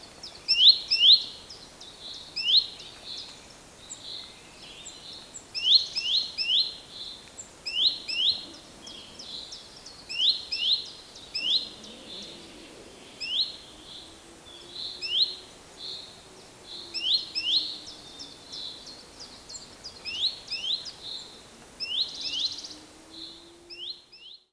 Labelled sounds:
Great Tit (Parus major)
- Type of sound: call